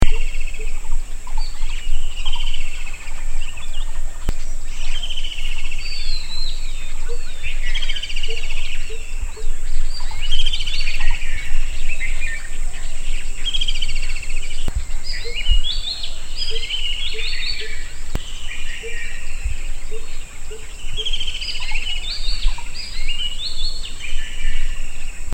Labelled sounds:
Lesser Coucal (Centropus bengalensis)
- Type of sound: song
- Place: Tea estate near Kaziranga National Park, India
- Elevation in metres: 100
- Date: 2011-04-11 09:40